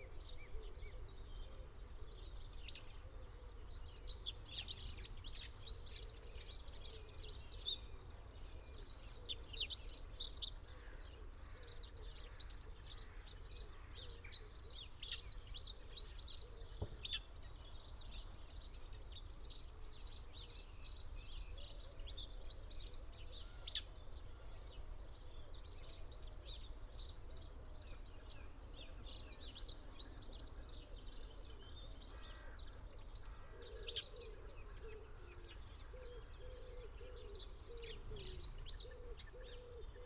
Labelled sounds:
Dunnock (Prunella modularis)
- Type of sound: song